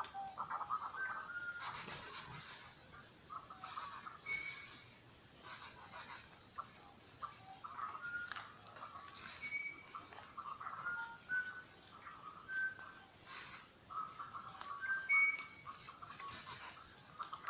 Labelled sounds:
Song Wren (Cyphorhinus phaeocephalus)